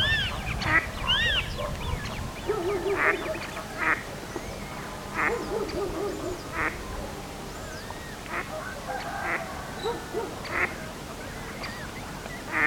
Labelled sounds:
Mallard (Anas platyrhynchos)
- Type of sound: alarm call